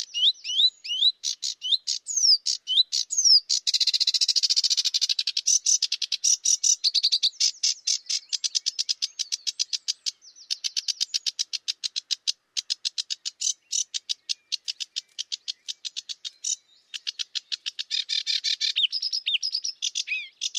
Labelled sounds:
Sedge Warbler (Acrocephalus schoenobaenus)
- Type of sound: song